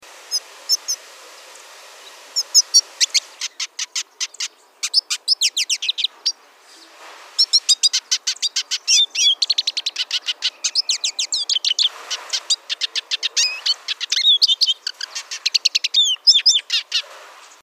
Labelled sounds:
Black Siskin (Spinus atratus)
- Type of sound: song
- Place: Ondores, Junin, Peru
- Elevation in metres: 4100
- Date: 2009-11-19 10:00
- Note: noise from water coming off a nearby roof in the background